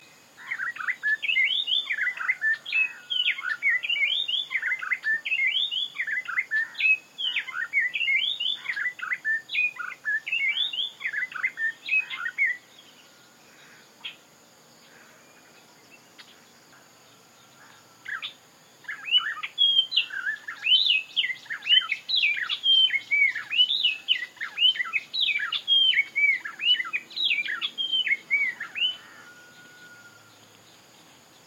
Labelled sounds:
Spotted Palm Thrush (Cichladusa guttata)
- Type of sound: song
- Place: Mazimbu, Morogoro, Tanzania
- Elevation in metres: 500
- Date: 2011-12-06 08:00
- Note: Zoom H4n Røde VideoMic